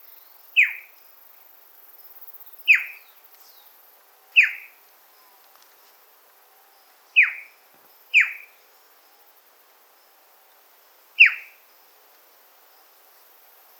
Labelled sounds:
Black-chested Jay (Cyanocorax affinis)
- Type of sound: call